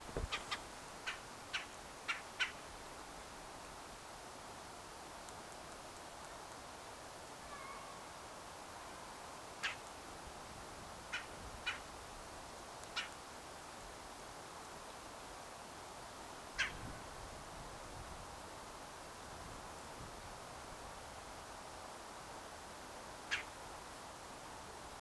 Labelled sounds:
Red-bellied Woodpecker (Melanerpes carolinus)
- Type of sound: call
- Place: Valley Forge National Historical Park, Montgomery County, Pennsylvania, United States
- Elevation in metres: 60
- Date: 2017-01-15 13:41
- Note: Recording amplified. High pass filter 6db. Tapping on a black walnut while feeding on it